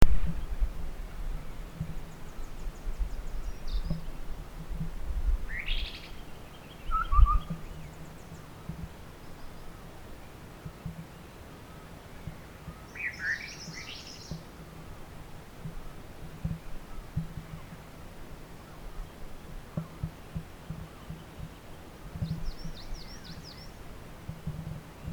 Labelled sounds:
Streak-breasted Scimitar Babbler (Pomatorhinus ruficollis)
- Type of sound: call, song
- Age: adult
- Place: Matupi (near Awm Sawi (B)), Mindat, Chin State, Myanmar
- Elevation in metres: 1400
- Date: 2012-11-22 10:00